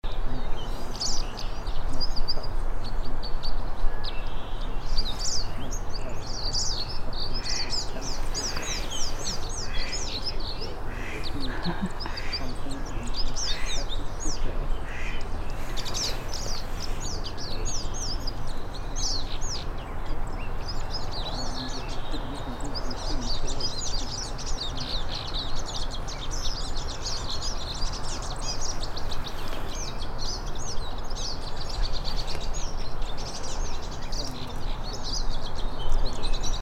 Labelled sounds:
Pine Siskin (Spinus pinus)